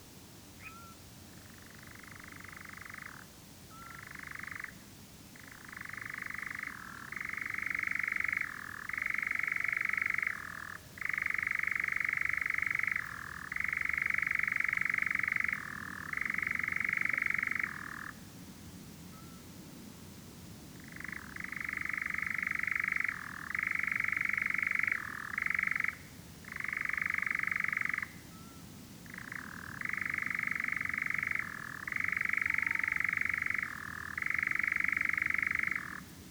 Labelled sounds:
European Nightjar (Caprimulgus europaeus)
- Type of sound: song
- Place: Arrondissement de Gourdon (near Rocamadour), Lot, Occitanie, France
- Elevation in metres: 220
- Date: 2022-07-24 05:30